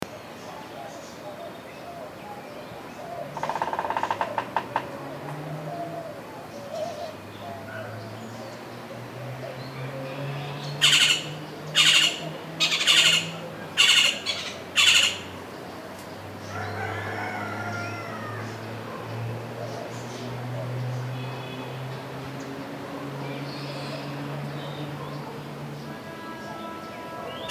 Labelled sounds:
Velasquez's Woodpecker (Melanerpes santacruzi)
- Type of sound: call, drumming
- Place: Mejicanos, San Salvador, San Salvador, El Salvador
- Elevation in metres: 750
- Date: 2016-03-02 07:00
- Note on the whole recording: Usé Scientific Filter (250), grabación normalizada a -3 db